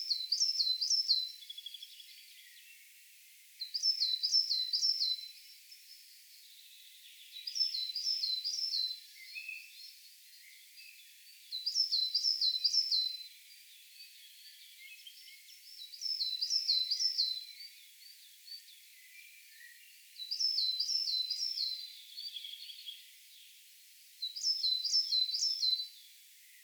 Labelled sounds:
Coal Tit (Periparus ater)
- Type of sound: song